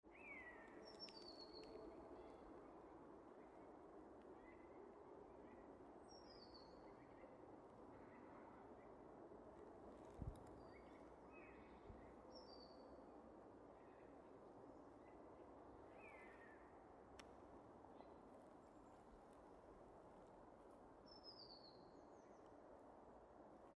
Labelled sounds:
Eurasian Blue Tit (Cyanistes caeruleus)
- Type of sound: song
- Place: Gmina Pszczyna (near Pszczyna), pszczyński, śląskie, Poland
- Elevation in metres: 260
- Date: 2016-01-14 08:30